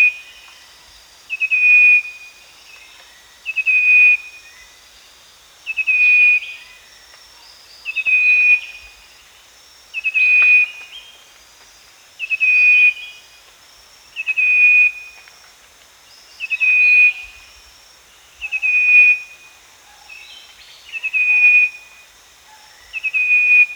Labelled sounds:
Striped Wren-Babbler (Kenopia striata)
- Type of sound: song